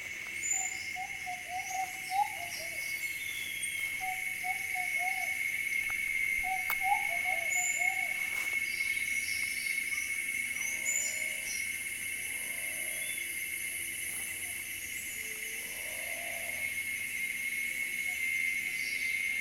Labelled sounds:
Short-billed Pigeon (Patagioenas nigrirostris)